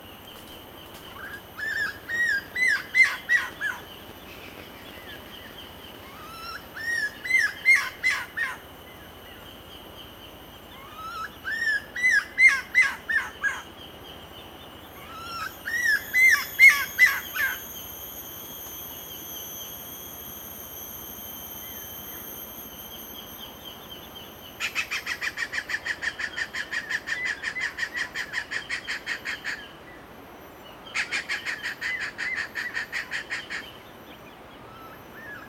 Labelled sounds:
Stork-billed Kingfisher (Pelargopsis capensis)
- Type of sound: call, song
- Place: Riau Archipelago (coordinates not specific), Indonesia
- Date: 2020-01-24 15:26
- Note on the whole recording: A duetting pair in the beginning, and only one bird towards the later part of the recording